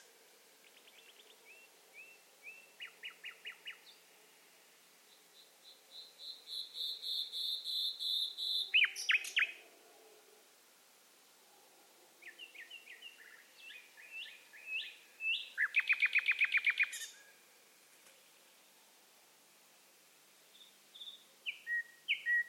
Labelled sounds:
Common Nightingale (Luscinia megarhynchos)
- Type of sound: song